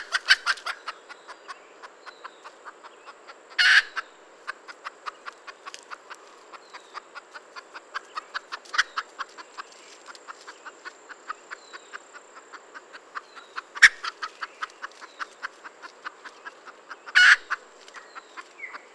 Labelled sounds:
Red Junglefowl (Gallus gallus)